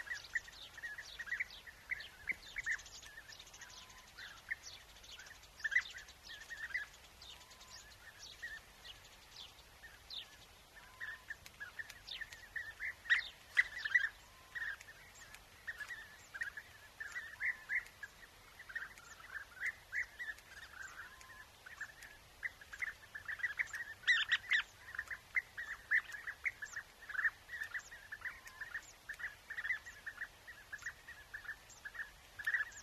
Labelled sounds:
European Bee-eater (Merops apiaster)